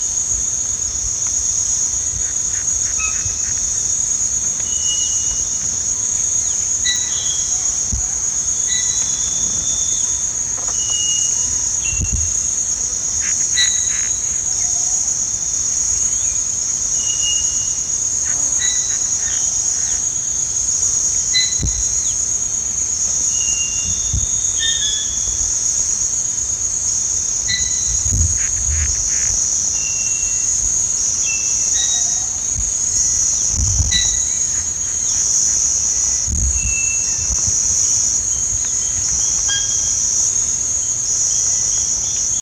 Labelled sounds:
Black-headed Parrot (Pionites melanocephalus)
- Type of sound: duet